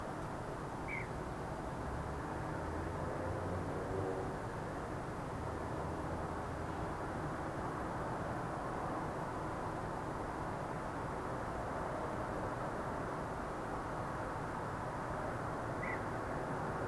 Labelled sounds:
Eurasian Dotterel (Charadrius morinellus)
- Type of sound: flight call, nocturnal flight call
- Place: Lokeren, Oost-Vlaanderen, Vlaanderen, Belgium
- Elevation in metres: 10
- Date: 2020-09-10 23:00